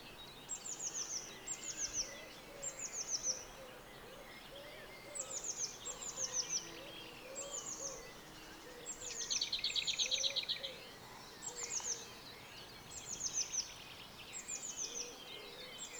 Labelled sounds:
Lesser Whitethroat (Curruca curruca)
- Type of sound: song